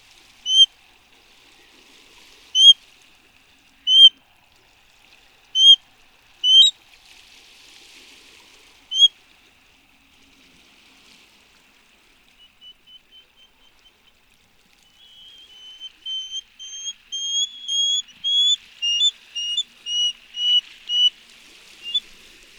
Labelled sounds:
Magellanic Oystercatcher (Haematopus leucopodus)
- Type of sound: call